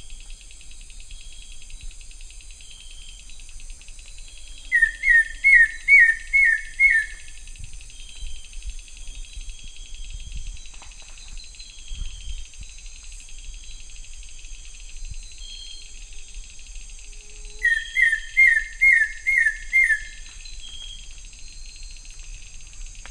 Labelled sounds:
White-shouldered Antbird (Percnostola melanoceps)
- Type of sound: song